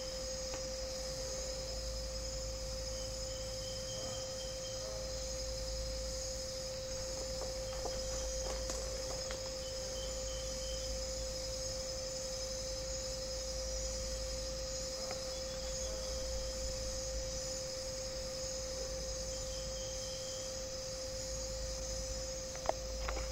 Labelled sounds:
Boatman Frog (Trachycephalus resinifictrix)
- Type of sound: kilometer east of Manacapuru ?